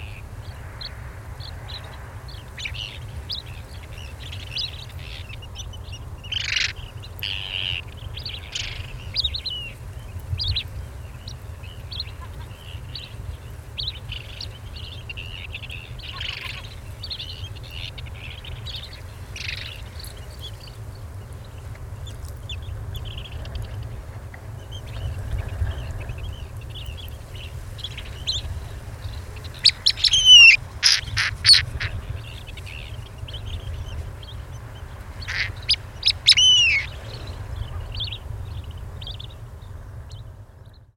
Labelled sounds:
Aleutian Tern (Onychoprion aleuticus)